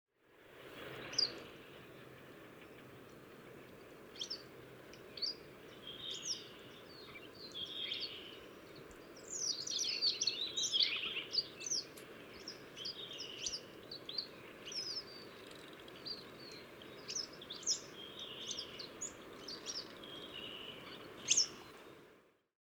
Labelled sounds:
Western Yellow Wagtail (Motacilla flava)
- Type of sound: song
- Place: Stange, Hedmark, Norway
- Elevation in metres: 150
- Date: 2019-05-12 17:12